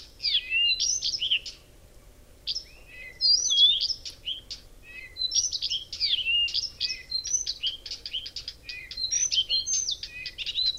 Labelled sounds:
Blyth's Reed Warbler (Acrocephalus dumetorum)